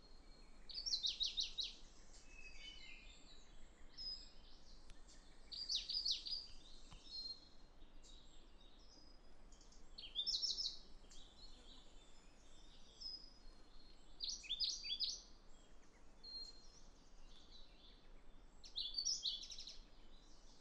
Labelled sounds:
Bianchi's Warbler (Phylloscopus valentini)
- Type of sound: song